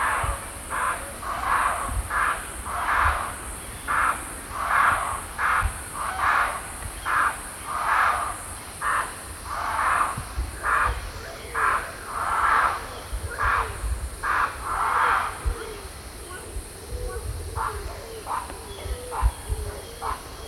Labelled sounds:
Buff-headed Coucal (Centropus milo)
- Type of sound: call